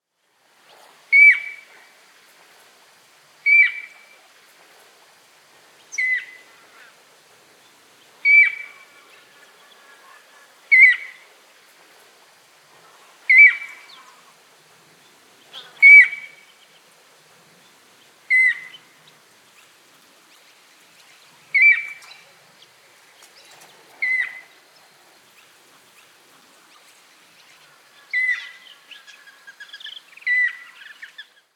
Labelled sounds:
Red-backed Kingfisher (Todiramphus pyrrhopygius)
- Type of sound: song
- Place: Tibooburra, New South Wales, Australia
- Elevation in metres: 180
- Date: 2016-09-05 08:00